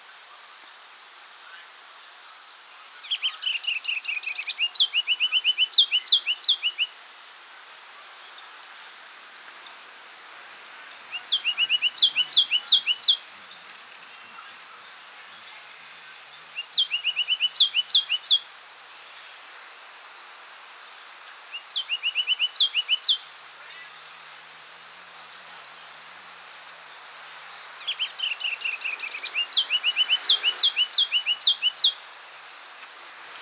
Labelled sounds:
Ruby-crowned Kinglet (Corthylio calendula)
- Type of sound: song
- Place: Lions Park, Cheyenne, Wyoming, United States
- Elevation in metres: 1900
- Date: 2017-05-13 12:14